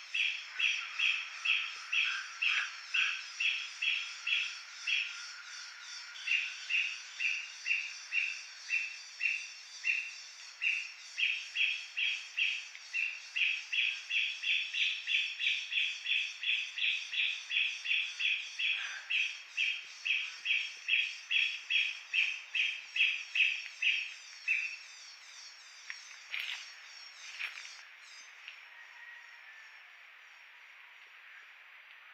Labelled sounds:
African Pied Hornbill (Lophoceros fasciatus)
- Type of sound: song